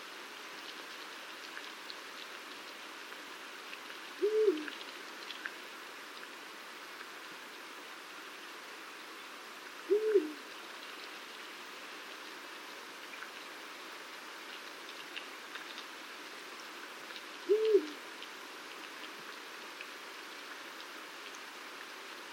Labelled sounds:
Eurasian Eagle-Owl (Bubo bubo)
- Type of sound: call